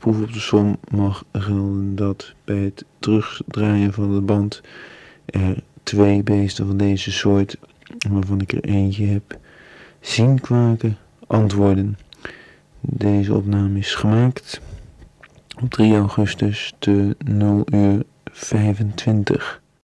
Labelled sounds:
Variable Reed Frog (Hyperolius concolor)